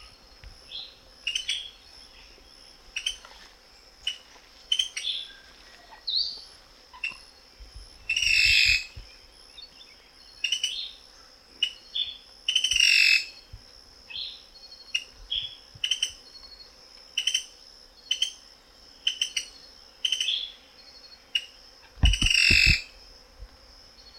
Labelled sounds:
Snethlage's Tody-Tyrant (Hemitriccus minor)